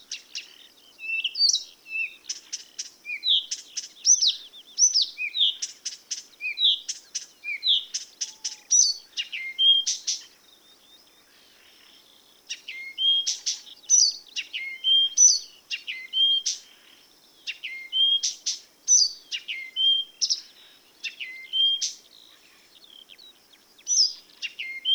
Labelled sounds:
Blyth's Reed Warbler (Acrocephalus dumetorum)